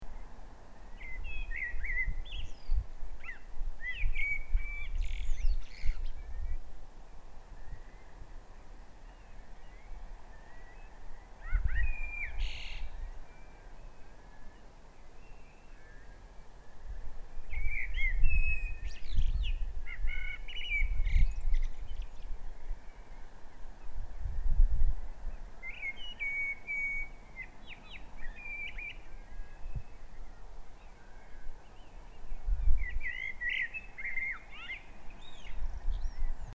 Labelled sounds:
Common Blackbird (Turdus merula)
- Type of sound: song
- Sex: male
- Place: Shop (near Virkie), Shetland Islands, Scotland, United Kingdom
- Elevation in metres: 20
- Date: 2020-04-18 04:30
- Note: Song from bird on rooftop; distant Curlews in background